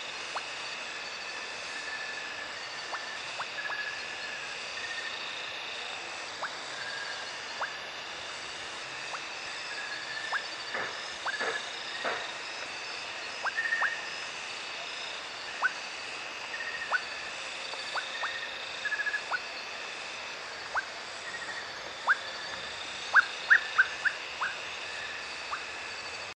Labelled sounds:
Blackish Nightjar (Nyctipolus nigrescens)
- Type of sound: alarm call, call
- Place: Rio Araguari, Porto Grande, Amapá, Brazil
- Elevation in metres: 95
- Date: 1996-11-19 22:00
- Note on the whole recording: DCB 126-10